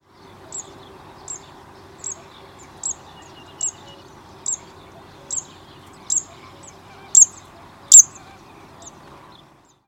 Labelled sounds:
Zitting Cisticola (Cisticola juncidis)
- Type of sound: song
- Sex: male
- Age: adult
- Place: Villeneuve-lès-Maguelone, Hérault, Occitanie, France
- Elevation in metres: 0
- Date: 2020-06-11 07:00